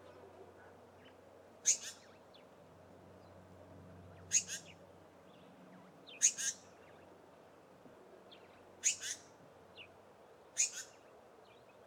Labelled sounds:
Blue-mantled Crested Flycatcher (Trochocercus cyanomelas)
- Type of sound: song